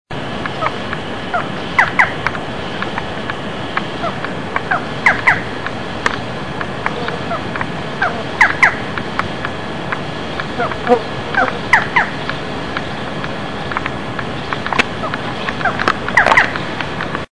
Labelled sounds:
Barred Forest Falcon (Micrastur ruficollis)
- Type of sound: call
- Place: Pernambuco, Betânia, RPPN Maurício Dantas, Brazil
- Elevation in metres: 499
- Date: 2003-05-27